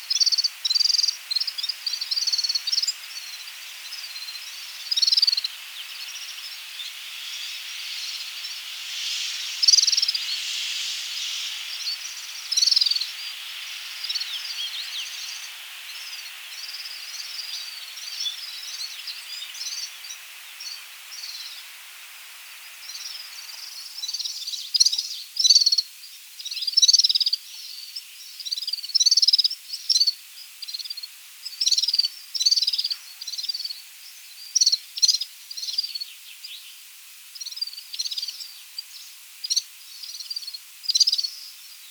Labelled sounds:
Red-fronted Serin (Serinus pusillus)
- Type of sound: call
- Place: Stepantsminda, Mtskheta-Mtianeti, Georgia
- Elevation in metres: 2100
- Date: 2019-06-03 18:00
- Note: calls of birds being part of a larger flock that can be heard in the background, best part of recording from 0:24